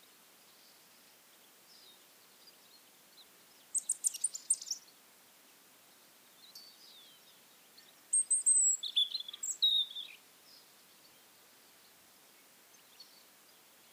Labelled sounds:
European Robin (Erithacus rubecula)